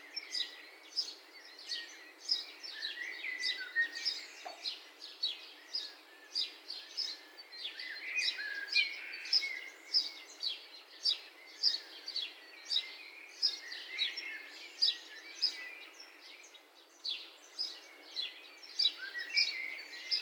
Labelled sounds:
House Sparrow (Passer domesticus)